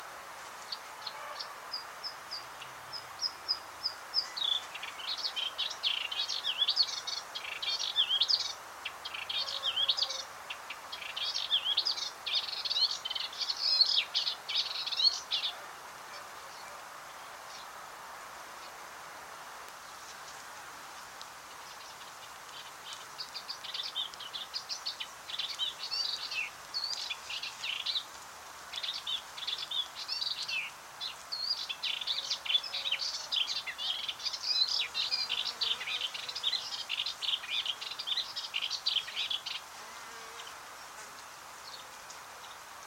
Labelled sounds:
Melodious Warbler (Hippolais polyglotta)
- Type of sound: song
- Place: Percurso Ornitológico de São Vicente, Braga, Portugal
- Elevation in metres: 190
- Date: 2024-04-29 09:31